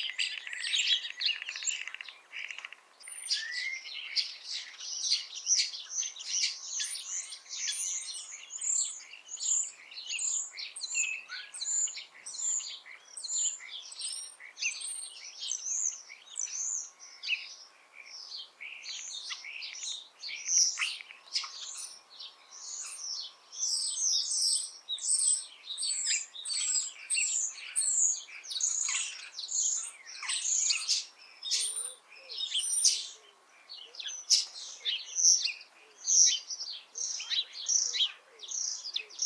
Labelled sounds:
Common Starling (Sturnus vulgaris)